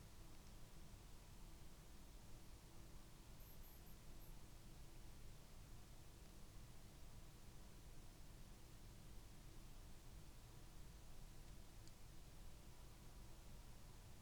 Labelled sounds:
Tawny Owl (Strix aluco)